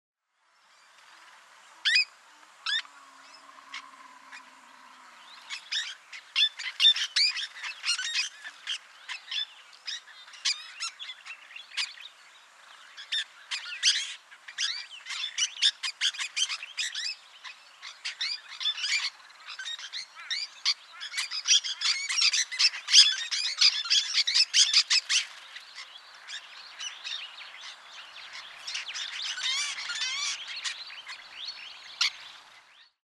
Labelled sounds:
Black-capped Social Weaver (Pseudonigrita cabanisi)
- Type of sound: call
- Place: Negele - Yabello road, Ethiopia
- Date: 2015-12-14 14:00
- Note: Near active nesting colony